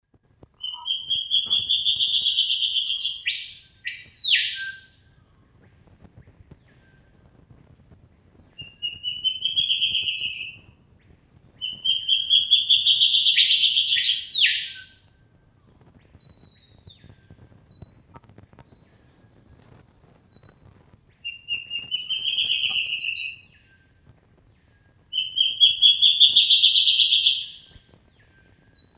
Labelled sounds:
Black-chinned Antbird (Hypocnemoides melanopogon)
- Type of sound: song
- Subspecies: melanopogon
- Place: Iwokrama River Lodge, Turtle Moutain, Guyana
- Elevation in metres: 100
- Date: 2012-01-22 11:00